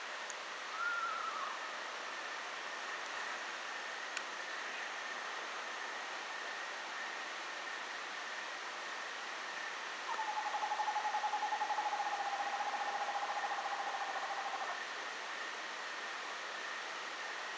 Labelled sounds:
Eastern Screech Owl (Megascops asio)
- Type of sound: song
- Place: Fort Collins, Larimer County, Colorado, United States
- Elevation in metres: 1600
- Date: 2018-09-01 03:20